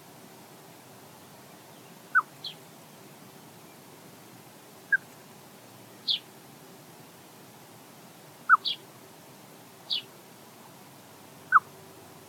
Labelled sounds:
Eurasian Tree Sparrow (Passer montanus)
- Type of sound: call